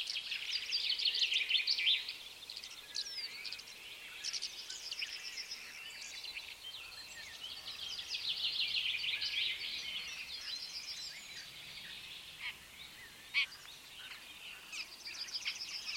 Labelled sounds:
Red-backed Shrike (Lanius collurio)